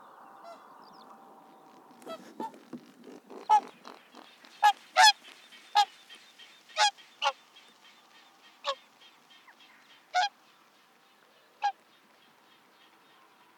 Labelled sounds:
Whooper Swan (Cygnus cygnus)
- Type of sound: call
- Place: Asköviken, Västerås, Sweden
- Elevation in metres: 10
- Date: 2016-05-08 05:43
- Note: Calls from a small group of swans flying low over the wetland